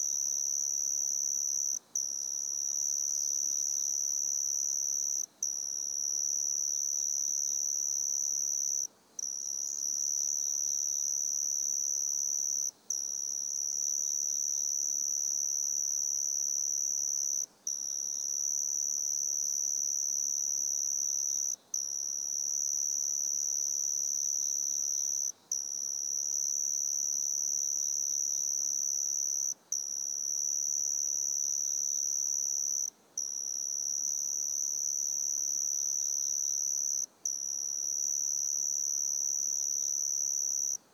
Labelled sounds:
Polionemobius taprobanense
- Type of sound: calling song